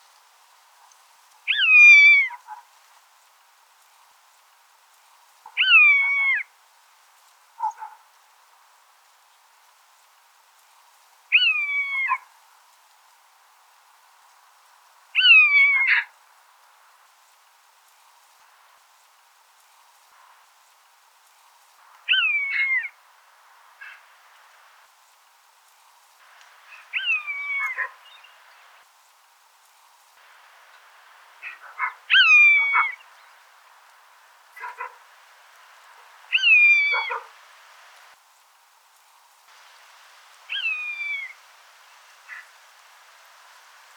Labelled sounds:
Common Buzzard (Buteo buteo)
- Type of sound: flight call
- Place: Castiglione della Pescaia, Provincia di Grosseto, Toscana, Italy
- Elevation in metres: 0
- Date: 2009-12-12 11:30